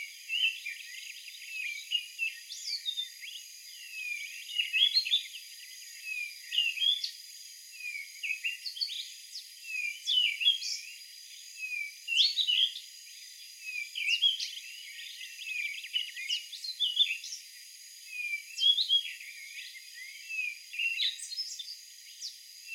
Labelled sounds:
Cape Robin-Chat (Cossypha caffra)
- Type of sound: call